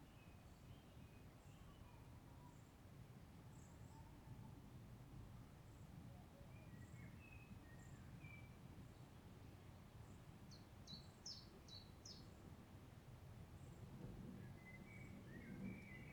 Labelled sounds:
Common Chiffchaff (Phylloscopus collybita)